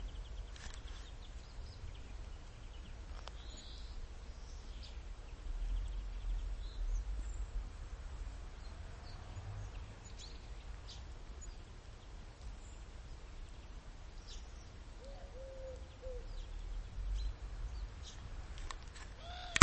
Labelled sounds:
European Greenfinch (Chloris chloris)
- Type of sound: song
- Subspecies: chloris
- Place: Tifanet. Fabryka ruchu. Bułka A. (near Kęty), Powiat oświęcimski, Małopolskie, Poland
- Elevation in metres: 280
- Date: 2021-02-10 13:51